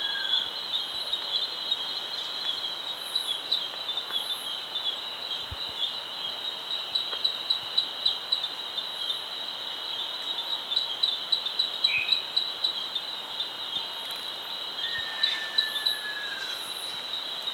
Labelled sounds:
Javan Frogmouth (Batrachostomus javensis)
- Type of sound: song